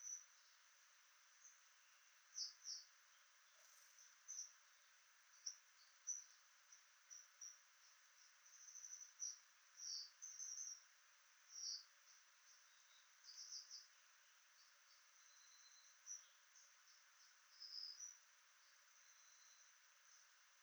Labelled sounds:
White-throated Dipper (Cinclus cinclus)
- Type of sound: song